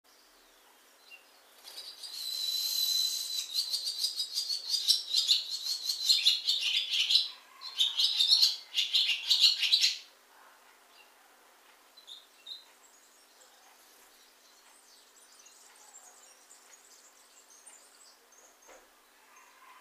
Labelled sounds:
Barn Swallow (Hirundo rustica)
- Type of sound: call, flight call, song
- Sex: female, male
- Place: chiclana, cádiz, andalucía, Spain
- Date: 2017-02-27
- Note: Construyendo el nido. Esta pareja cría en la lámpara del salón de una amiga, y es el segundo año que lo hacen allí. El hábitat es una serie de casas dispersas intercaladas con fragmentos de campo